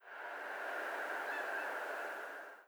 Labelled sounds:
Eurasian Coot (Fulica atra)
- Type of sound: flight call, nocturnal flight call
- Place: Tychy Hetmańska (near Tychy), Tychy, śląskie, Poland
- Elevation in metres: 260
- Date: 2019-10-26 20:23